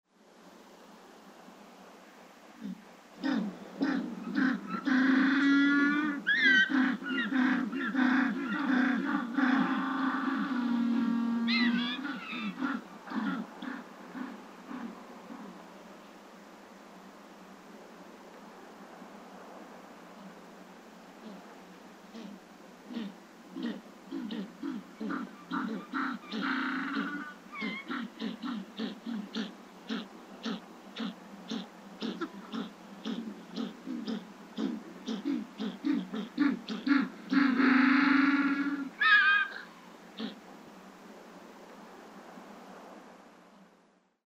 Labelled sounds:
African Penguin (Spheniscus demersus)
- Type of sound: song
- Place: Boulder's Beach, Boulder, Simon's Town, Cape, South Africa
- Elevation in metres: 0
- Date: 2004-03-20